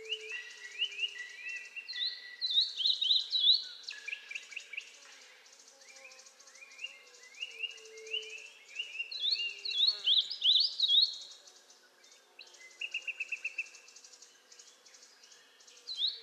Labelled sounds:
Red-breasted Chat (Granatellus venustus)
- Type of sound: song